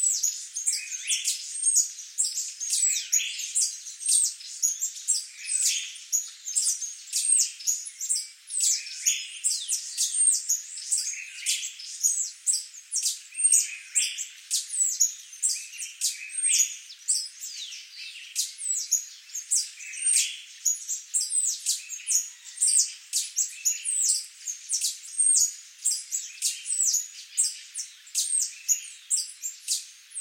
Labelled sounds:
Perija Brushfinch (Arremon perijanus)
- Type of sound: song